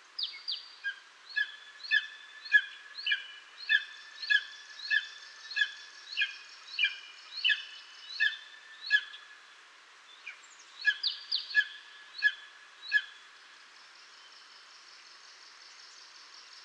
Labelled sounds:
Verreaux's Eagle (Aquila verreauxii)
- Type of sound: call